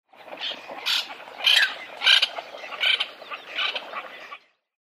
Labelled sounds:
White-winged Tern (Chlidonias leucopterus)
- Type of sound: call, flight call
- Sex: male
- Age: adult
- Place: Gmina Czosnów (near Czosnów), nowodworski, mazowieckie, Poland
- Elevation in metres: 80
- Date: 2020-05-02 15:00